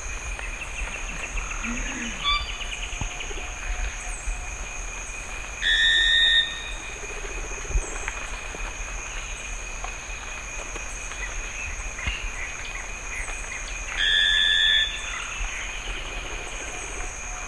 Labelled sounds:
Black-headed Parrot (Pionites melanocephalus)
- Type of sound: song